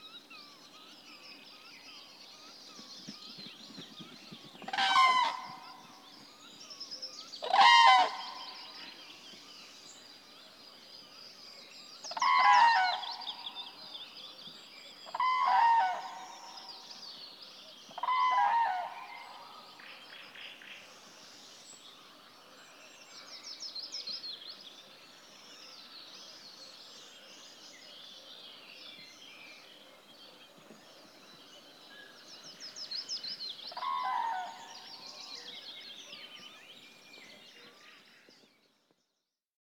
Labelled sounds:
Common Crane (Grus grus)